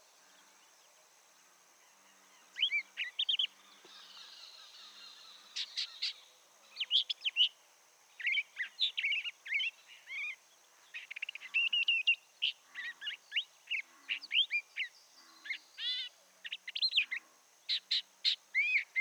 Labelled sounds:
Crissal Thrasher (Toxostoma crissale)